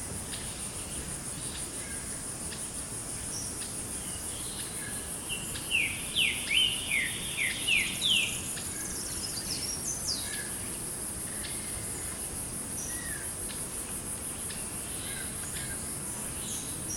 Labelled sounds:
Green-winged Saltator (Saltator similis)